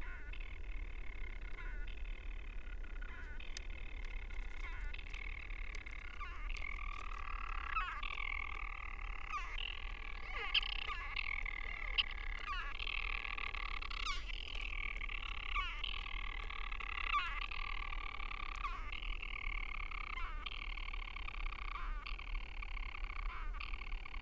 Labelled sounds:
European Storm Petrel (Hydrobates pelagicus)
- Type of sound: song